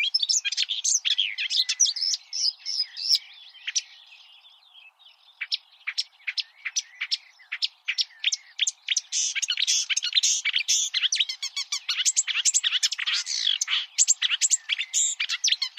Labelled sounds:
Marsh Warbler (Acrocephalus palustris)
- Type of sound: song